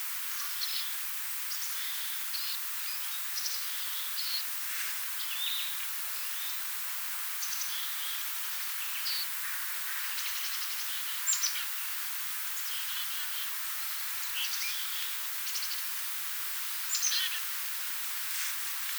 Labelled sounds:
Black-capped Chickadee (Poecile atricapillus)
- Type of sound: call
- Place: Sauvie Island, The Narrows, Columbia County, Oregon, United States
- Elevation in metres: 0
- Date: 2021-09-05 13:27